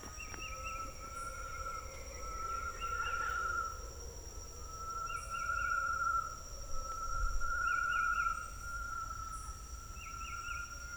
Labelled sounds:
Great Tinamou (Tinamus major)
- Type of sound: song
- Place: Pipeline Road, Soberania National Park, Panama
- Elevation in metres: 70
- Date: 2017-03-09 06:12